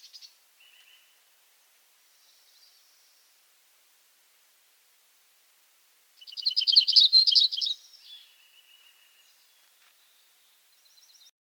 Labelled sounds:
Black-throated Grey Warbler (Setophaga nigrescens)
- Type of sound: song